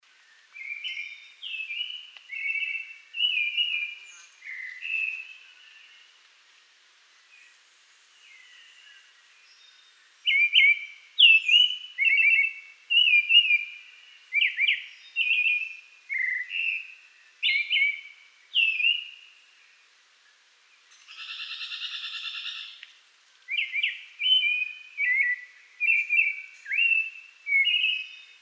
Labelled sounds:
White-throated Thrush (Turdus assimilis)
- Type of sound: song
- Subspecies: rubicundus
- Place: Limonar, near El Triunfo, Chiapas, Mexico
- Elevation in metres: 1200
- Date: 2015-03-27 13:57